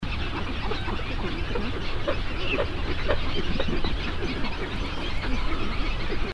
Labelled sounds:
American Coot (Fulica americana)
- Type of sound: call
- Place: Humedal Laguna del Neuta, Soacha, Cundinamarca, Colombia
- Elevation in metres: 2600
- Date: 2003-05-24